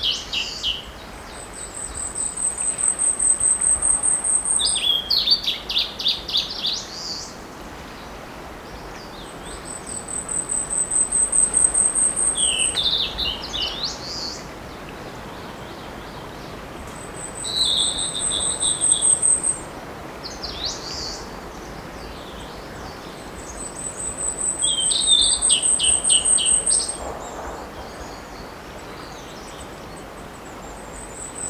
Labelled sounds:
Asian Stubtail (Urosphena squameiceps)
- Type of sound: song